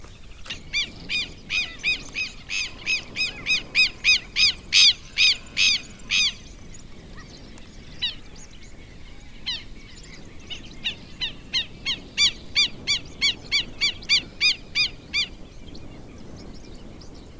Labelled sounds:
Southern Lapwing (Vanellus chilensis)
- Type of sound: call
- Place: Mostardas area, Rio Grande do Sul, Brazil
- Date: 2005-08-03 08:00
- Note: ID certainty 100%. (Archiv. tape 379 side B track 22 seq. A)